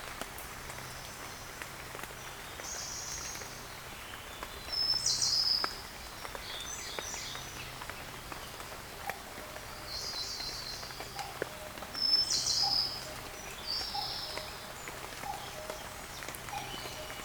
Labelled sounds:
Tristram's Bunting (Emberiza tristrami)
- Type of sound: song